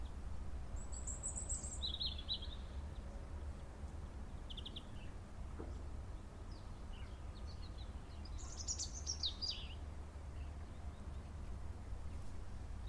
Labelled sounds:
European Robin (Erithacus rubecula)
- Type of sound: song
- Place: Alt Camp (near El Pla de Santa Maria), Tarragona, Catalunya, Spain
- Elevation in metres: 320
- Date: 2020-09-21 08:00